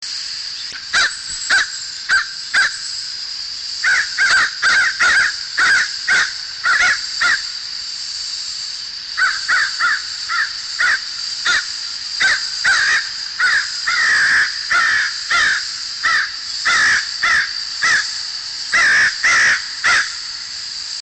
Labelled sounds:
American Crow (Corvus brachyrhynchos)
- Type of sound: call
- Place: Greenville, PA, United States